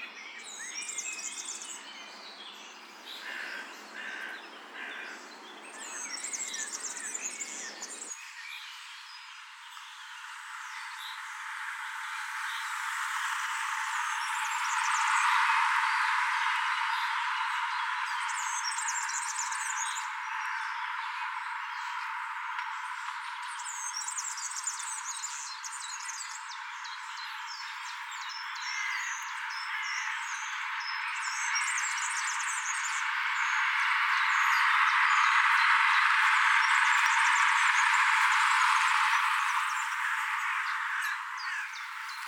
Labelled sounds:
European Serin (Serinus serinus)
- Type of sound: call